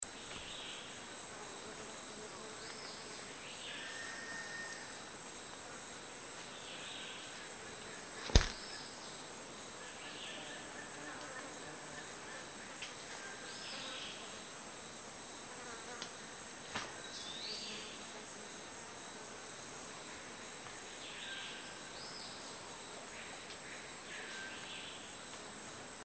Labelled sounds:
Double-toothed Kite (Harpagus bidentatus)
- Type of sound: song
- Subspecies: bidentatus
- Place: Almeirim/Pará, Brazil
- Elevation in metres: 80
- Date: 2011-07-26 15:30